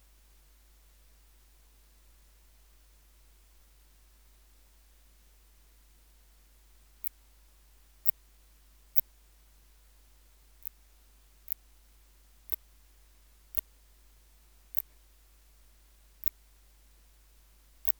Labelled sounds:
Mediterranean Katydid (Phaneroptera nana)
- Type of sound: ? calling song